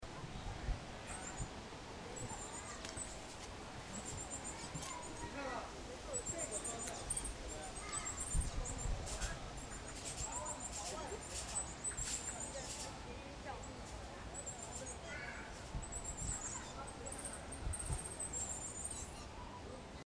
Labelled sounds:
Yellow-bellied Tit (Pardaliparus venustulus)
- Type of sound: call
- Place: Beijing, Beijing, China
- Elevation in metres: 100
- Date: 2021-10-17 13:30